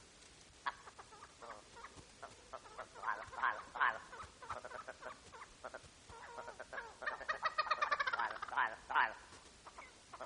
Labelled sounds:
Willow Ptarmigan (Lagopus lagopus)
- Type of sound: call